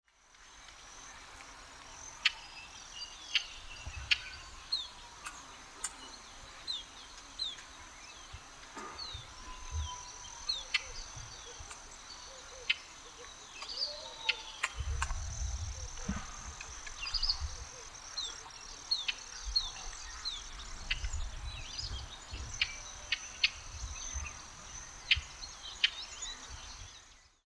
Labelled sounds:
White-eyed Slaty Flycatcher (Melaenornis fischeri)
- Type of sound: call
- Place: Tanzania Arusha, Arusha, Tanzania
- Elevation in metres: 1250
- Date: 2011-11-09 16:10